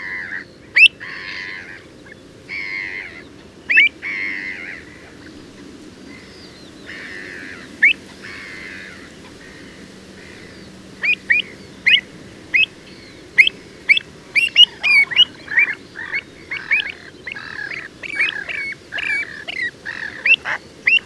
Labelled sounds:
Pied Avocet (Recurvirostra avosetta)
- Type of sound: alarm call